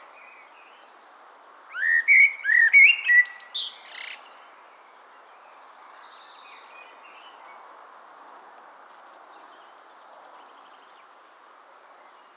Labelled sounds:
Common Blackbird (Turdus merula)
- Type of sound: song